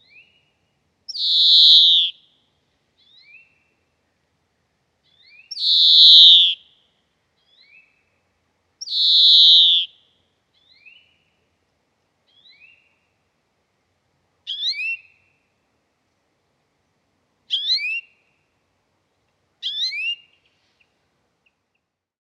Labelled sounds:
European Greenfinch (Chloris chloris)
- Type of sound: call